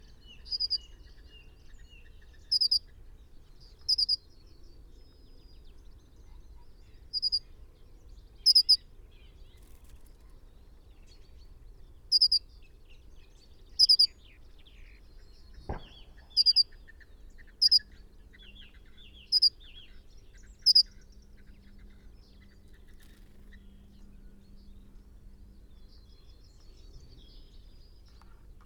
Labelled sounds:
Dunnock (Prunella modularis)
- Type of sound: call
- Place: Ryedale District (near West Lutton), North Yorkshire, England, United Kingdom
- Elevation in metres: 90
- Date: 2017-03-31 07:30